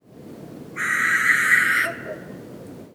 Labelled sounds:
Western Barn Owl (Tyto alba)
- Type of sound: flight call
- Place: Luz de Tavira (near Luz (Luz de Tavira)), Tavira, Faro, Portugal
- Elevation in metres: 40
- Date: 2023-04-20 03:38